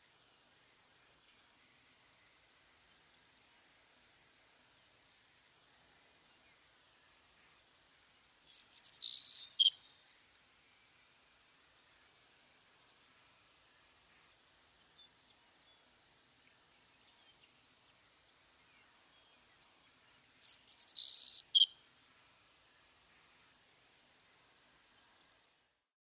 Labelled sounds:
Savannah Sparrow (Passerculus sandwichensis)
- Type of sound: song